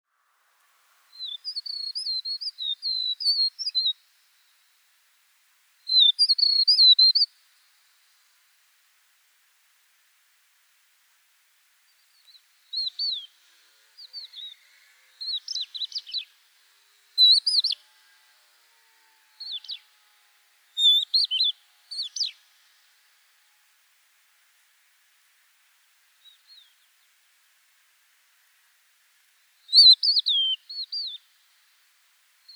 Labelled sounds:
Crested Lark (Galerida cristata)
- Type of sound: call
- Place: Heraklion (near Gournes), Crete, Crete, Greece
- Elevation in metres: 0
- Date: 2014-04-03 14:30
- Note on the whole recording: Recorder was left in bushes where birds were seen, recordist was not present at the time of recording. Noise level was reduced with processing in Audition, low cut ca 800 Hz. Originally there was a longer interval between first vocalization (ca 1-5 sec) and the rest of vocalizations, ca 15 sec of empty space was cut out